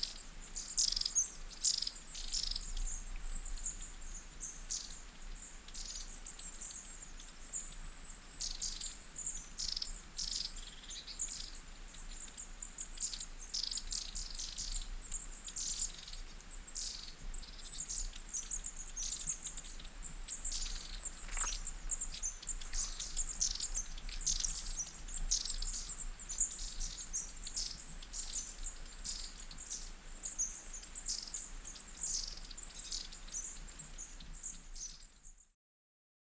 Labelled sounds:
Long-tailed Tit (Aegithalos caudatus)